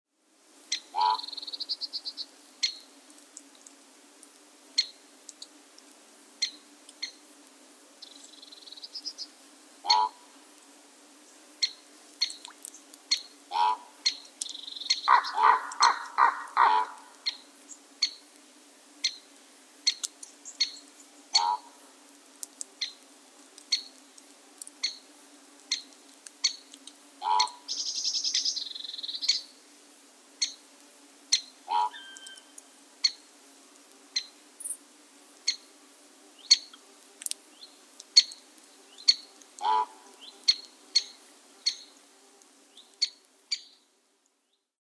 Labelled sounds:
Northern Raven (Corvus corax)
- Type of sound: call
- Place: Lümanda vald, Saaremaa, Estonia
- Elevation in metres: 0
- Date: 2017-09-20 11:45
- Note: Several call types. Recorded from webcam Beaver (Kobras), Lümanda vald, Saaremaa, Estonia